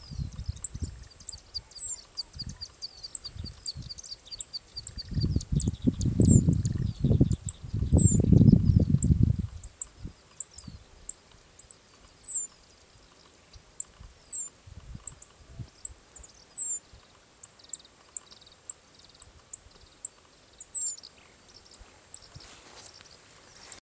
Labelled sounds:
Japanese Reed Bunting (Emberiza yessoensis)
- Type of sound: call